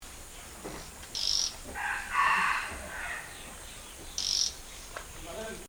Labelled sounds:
Taiga Flycatcher (Ficedula albicilla)
- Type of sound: call
- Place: Kaziranga National Park, Assam, India
- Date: 2009-02-19